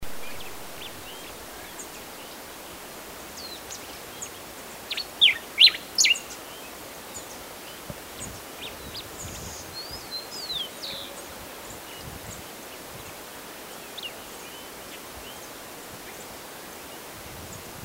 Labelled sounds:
Diuca Finch (Diuca diuca)
- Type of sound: song
- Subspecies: crassirostris
- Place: Yavi, Jujuy, Argentina
- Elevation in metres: 3500
- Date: 2009-03-11
- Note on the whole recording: Singing from a telephone wire outside of Yavi